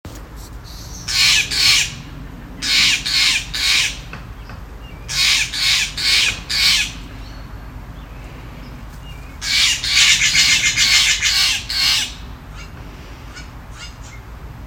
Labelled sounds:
Steller's Jay (Cyanocitta stelleri)
- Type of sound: call
- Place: Quarry Ridge Farm (private), Clark County, Washington, United States
- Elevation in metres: 30
- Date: 2021-06-10 18:18
- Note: These two jays were recorded later in the day. It was decently cloudy out, but the lighting was still pretty good as nightfall was a couple hours out. The jays were in a primarily coniferous patch of trees and shrubs. I think they may have been screeching at me specifically, though it's hard to be certain. This recording was modified minimally using Audacity